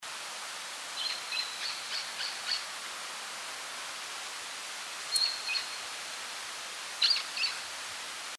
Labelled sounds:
Austral Pygmy Owl (Glaucidium nana)
- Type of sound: call
- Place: Parque Nacional Vicente Pérez Rosales, Puerto Varas, Llanquihue, Los Lagos, Chile
- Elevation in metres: 100
- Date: 2020-02-26 21:15
- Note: DCB 801-5